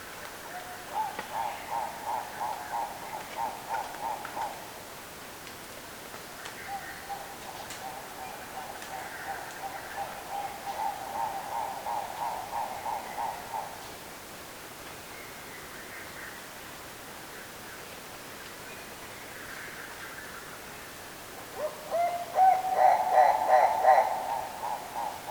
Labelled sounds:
Livingstone's Turaco (Tauraco livingstonii)
- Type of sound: song
- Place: Suni camp, Chita Forest, southern Udzungwa Scarp, Tanzania
- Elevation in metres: 1502
- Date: 2019-07-14 07:43